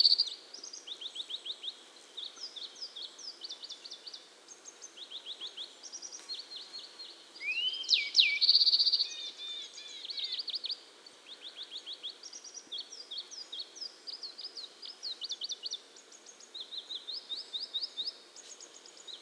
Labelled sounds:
Yellow-browed Bunting (Emberiza chrysophrys)
- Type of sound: song